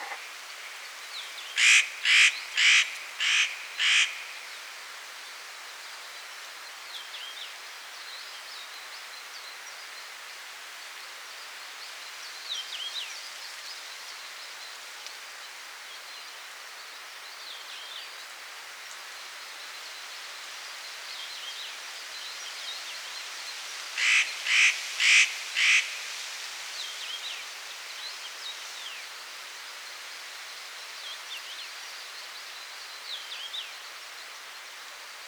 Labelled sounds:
Spotted Nutcracker (Nucifraga caryocatactes)
- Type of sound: call